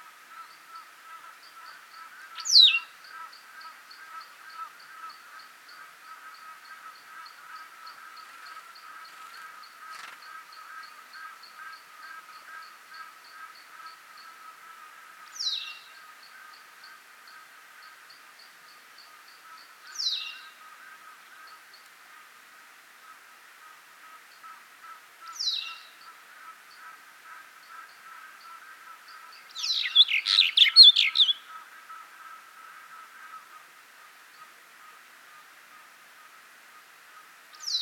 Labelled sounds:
Mountain Wheatear (Myrmecocichla monticola)